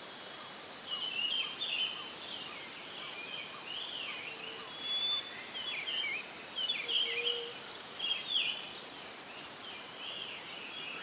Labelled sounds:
Plumbeous-backed Thrush (Turdus reevei)
- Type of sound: song